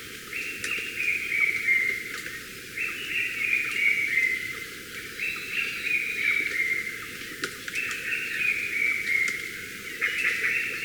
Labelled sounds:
Barred Long-tailed Cuckoo (Cercococcyx montanus)
- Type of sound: song